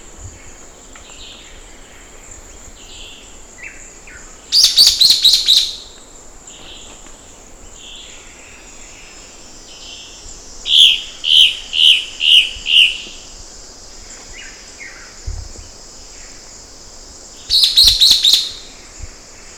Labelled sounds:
Black-billed Scythebill (Campylorhamphus falcularius)